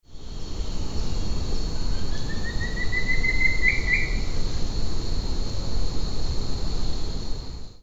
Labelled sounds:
Cocoa Woodcreeper (Xiphorhynchus susurrans)
- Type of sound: song
- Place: Cimitarra, Santander, Colombia
- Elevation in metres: 120
- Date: 2020-06-27 11:00